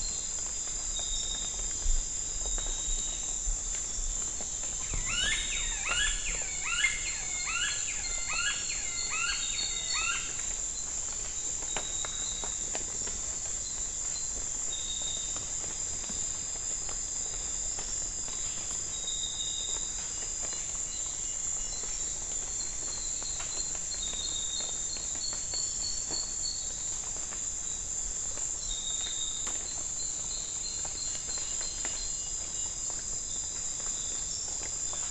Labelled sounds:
Bar-bellied Woodcreeper (Hylexetastes stresemanni)
- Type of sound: song
- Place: Brazil
- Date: 2009-04-15
- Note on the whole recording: track T2110